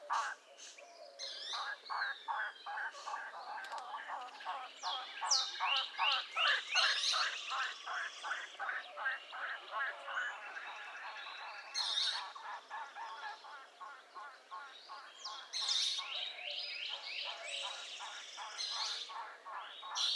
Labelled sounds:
Elegant Trogon (Trogon elegans)